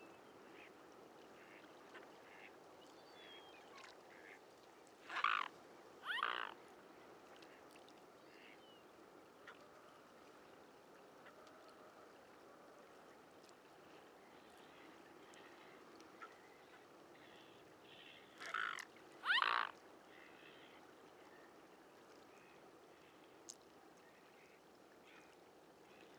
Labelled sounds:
Mute Swan (Cygnus olor)
- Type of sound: call